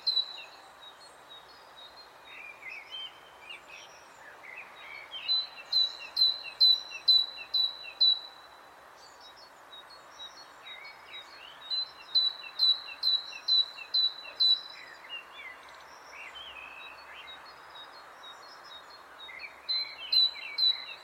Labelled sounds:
Great Tit (Parus major)